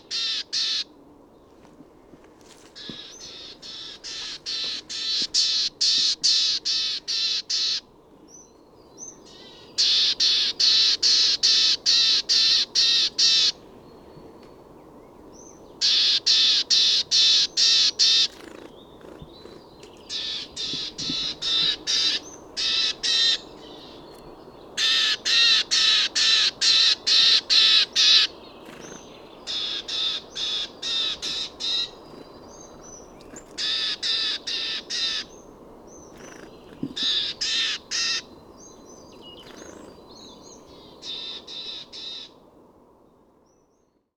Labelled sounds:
Willow Tit (Poecile montanus)
- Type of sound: alarm call